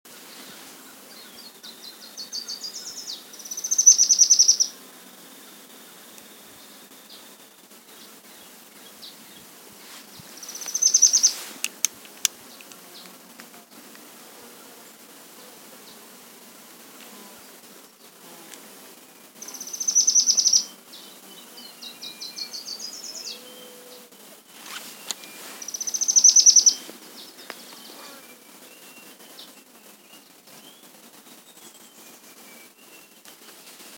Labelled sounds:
White-browed Spinetail (Hellmayrea gularis)
- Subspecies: gularis
- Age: adult
- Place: Pululahua área de picnic Moraspungo, Ecuador
- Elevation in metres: 3000
- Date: 2021-01-20 09:50